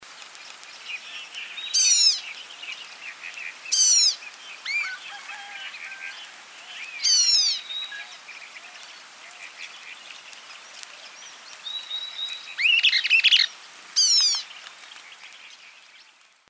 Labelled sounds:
Tropical Gnatcatcher (Polioptila plumbea)
- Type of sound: call
- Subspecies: atricapilla
- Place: Lagoa Grande, Pernambuco State, Brazil
- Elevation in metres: 370
- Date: 2001-11-17 06:58
- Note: Degraded caatinga and farmland. Calls by pair. This is Call A in our DVD-ROM 'Birds of Brazil'